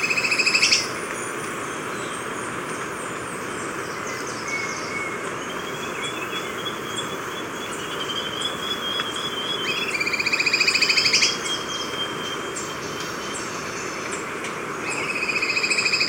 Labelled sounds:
White-throated Spadebill (Platyrinchus mystaceus)
- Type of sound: song